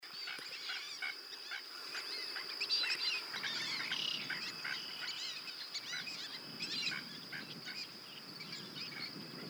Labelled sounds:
Fulvous Whistling Duck (Dendrocygna bicolor)
- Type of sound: call
- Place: E of Sabine River Bridge, Cameron Par., LA, United States
- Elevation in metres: 1
- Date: 2011-05-05 20:00
- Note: Calls from a flock of about 25 in flight over saltmarsh